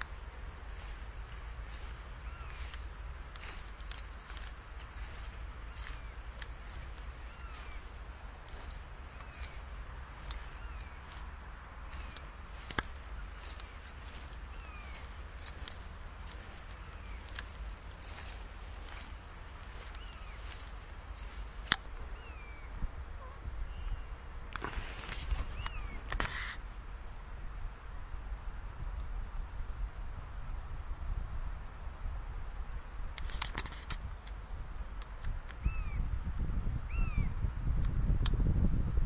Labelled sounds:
Eurasian Jay (Garrulus glandarius)